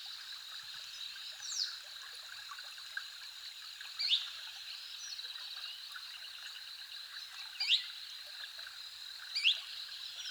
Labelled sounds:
Blue Mockingbird (Melanotis caerulescens)